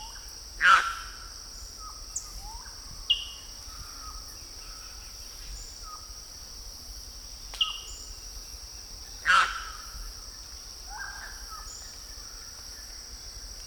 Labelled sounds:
Trumpet Manucode (Phonygammus keraudrenii)